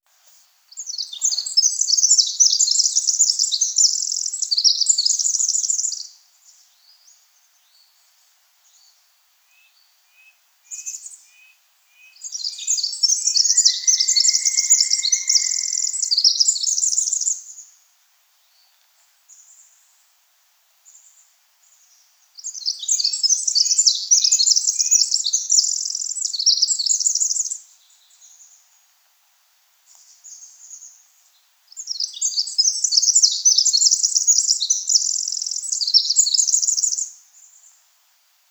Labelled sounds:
Pacific Wren (Troglodytes pacificus)
- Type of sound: song
- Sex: male
- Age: adult
- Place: Sandy Creek Main Road, Remote, Coos County, Oregon, United States
- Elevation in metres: 320
- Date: 2021-05-03 11:35